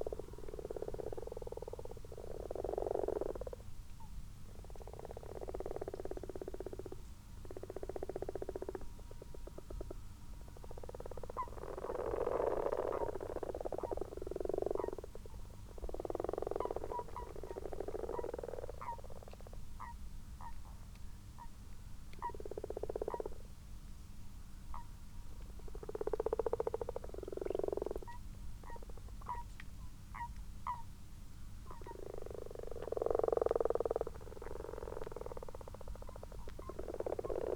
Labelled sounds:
Common Frog (Rana temporaria)
- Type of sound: advertisement call